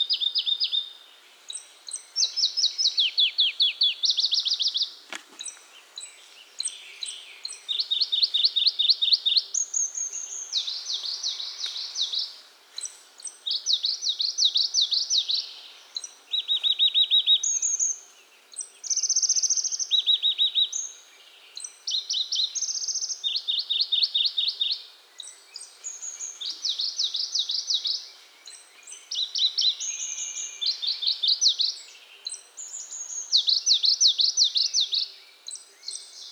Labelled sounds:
Pallas's Leaf Warbler (Phylloscopus proregulus)
- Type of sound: song